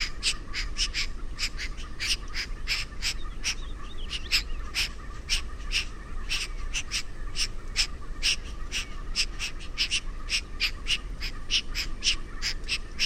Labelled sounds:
Band-backed Wren (Campylorhynchus zonatus)
- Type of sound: call
- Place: Minatitlan, refineria de SAnta Alejandrina, Veracruz, Mexico
- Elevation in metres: 40
- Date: 2016-04-06 19:00